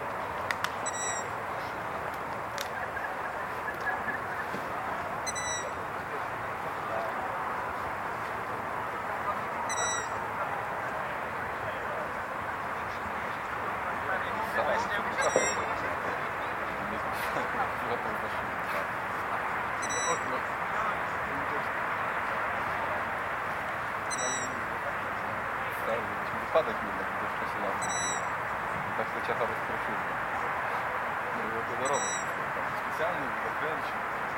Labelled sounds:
Long-eared Owl (Asio otus)
- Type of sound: call